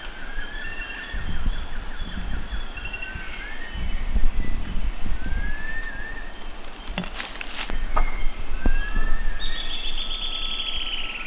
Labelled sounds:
Rufous-tailed Flatbill (Ramphotrigon ruficauda)
- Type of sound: song